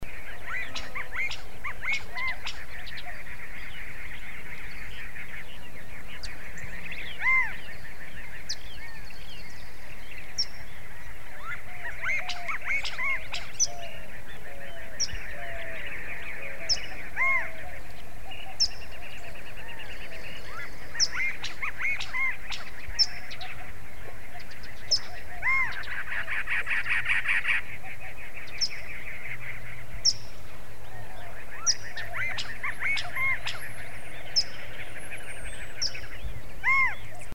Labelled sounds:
California Quail (Callipepla californica)
- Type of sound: call
- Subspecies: achrustera
- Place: Punta Arena, Baja Sur, Mexico
- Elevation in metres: 10
- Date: 2007-03-21 07:20